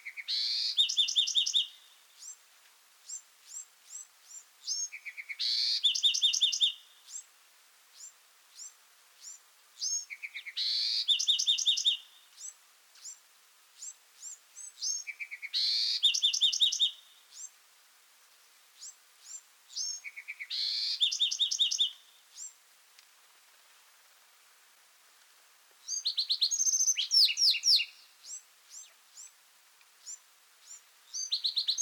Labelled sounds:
Bewick's Wren (Thryomanes bewickii)
- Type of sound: song